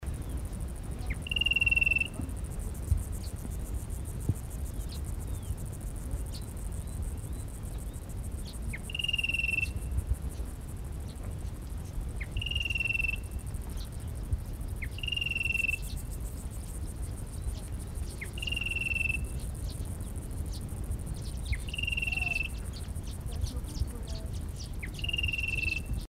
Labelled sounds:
Brubru (Nilaus afer)
- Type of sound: song
- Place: Caraculo, Angola
- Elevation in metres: 460
- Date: 2020-03-16 07:00